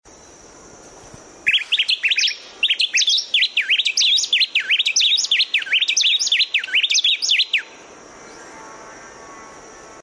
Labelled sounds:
Superciliated Wren (Cantorchilus superciliaris)
- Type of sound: song
- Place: Parque Nacional Machalilla, Manabí, Ecuador
- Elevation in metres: 60
- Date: 2012-07-25 09:00